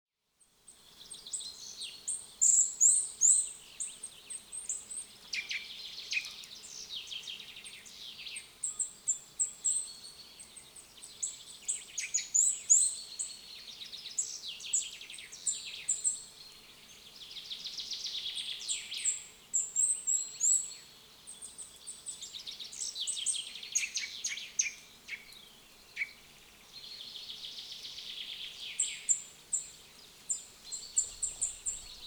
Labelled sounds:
Eurasian Nuthatch (Sitta europaea)
- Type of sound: call
- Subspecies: rubiginosa
- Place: Darkesh, Maneh Va Samalqan, North Khorasan Province, Iran
- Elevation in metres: 1800
- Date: 2022-04-30 08:25